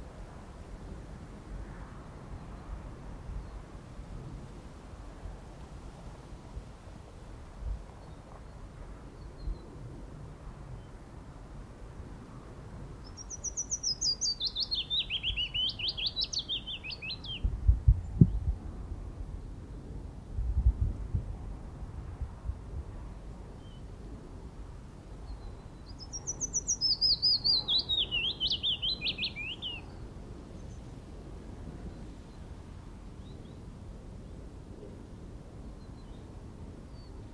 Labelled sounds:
Willow Warbler (Phylloscopus trochilus)
- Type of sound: song